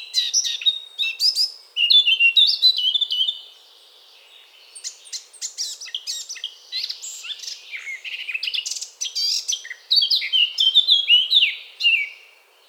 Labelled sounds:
Eurasian Blackcap (Sylvia atricapilla)
- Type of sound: song